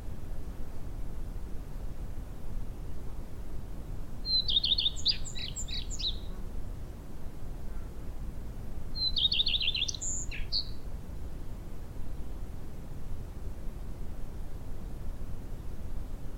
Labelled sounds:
Common Redstart (Phoenicurus phoenicurus)
- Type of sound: song